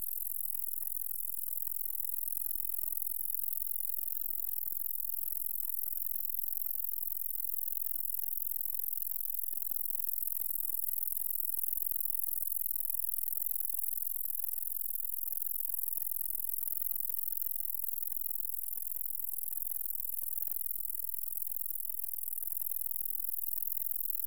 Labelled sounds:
Large Saw-tailed Bush-cricket (Polysarcus denticauda)
- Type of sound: ? calling song